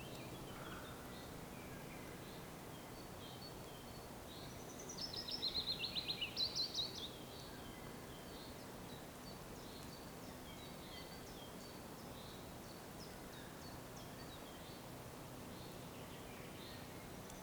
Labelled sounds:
Willow Warbler (Phylloscopus trochilus)
- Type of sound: song